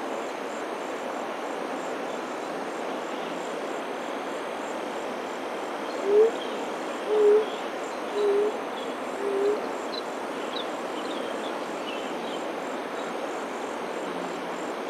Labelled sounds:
Black-billed Coucal (Centropus bernsteini)
- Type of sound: song